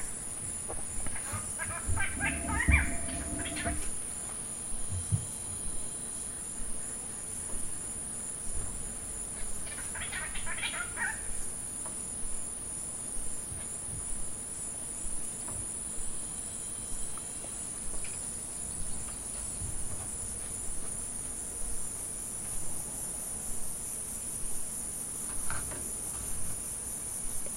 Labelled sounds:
Swamp Palm Bulbul (Thescelocichla leucopleura)
- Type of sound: song